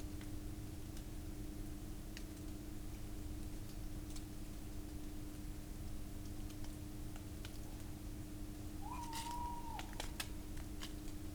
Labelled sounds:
Tawny Owl (Strix aluco)
- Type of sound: call